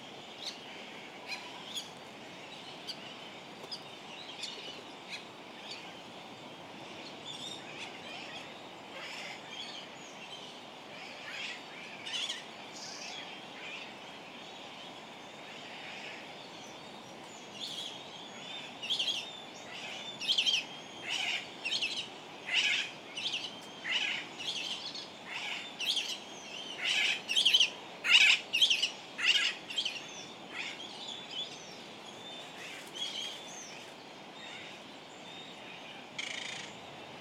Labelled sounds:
Sooty Tern (Onychoprion fuscatus)
- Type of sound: flight call